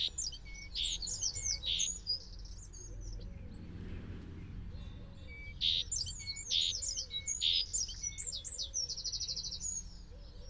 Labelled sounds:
Great Tit (Parus major)
- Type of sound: call
- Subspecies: newtoni
- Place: Ryedale District (near Helperthorpe), North Yorkshire, England, United Kingdom
- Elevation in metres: 80
- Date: 2018-03-09 05:12